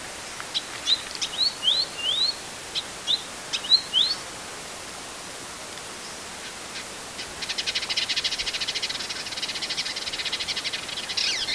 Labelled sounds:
Village Indigobird (Vidua chalybeata)
- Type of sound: song
- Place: Graaff-Reinet, Western District, Eastern Cape, South Africa
- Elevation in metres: 1000
- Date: 2019-08-03 11:00